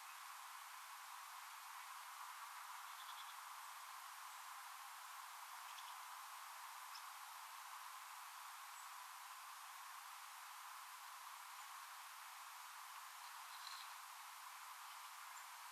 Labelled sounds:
Eurasian Blue Tit (Cyanistes caeruleus)
- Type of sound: alarm